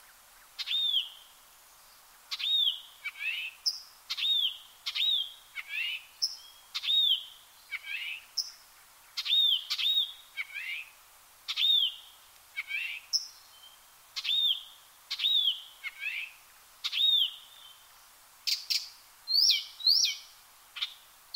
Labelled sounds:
Blyth's Reed Warbler (Acrocephalus dumetorum)